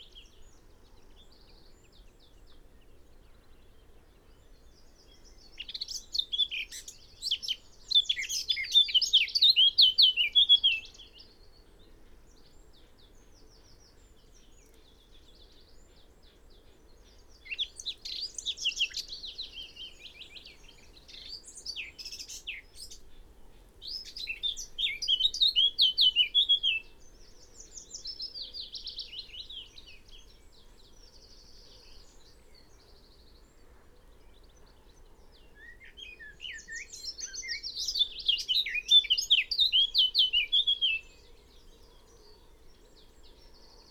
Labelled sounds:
Willow Warbler (Phylloscopus trochilus)
- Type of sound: song